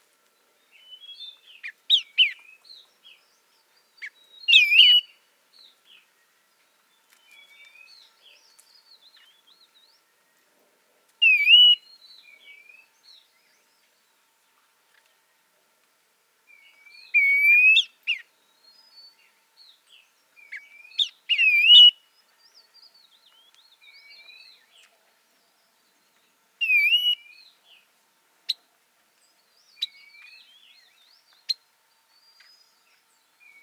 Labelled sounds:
Streaked Wren-Babbler (Gypsophila brevicaudata)
- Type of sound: song